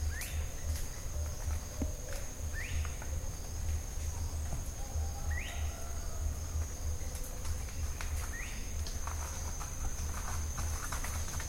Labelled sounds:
Blue-backed Manakin (Chiroxiphia pareola)
- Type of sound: call, song
- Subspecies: pareola
- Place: Campos de Bragança, Para, Brazil
- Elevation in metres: 10
- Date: 2013-10-07 07:00